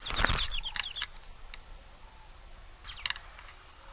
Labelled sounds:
Buff-bellied Pipit (Anthus rubescens)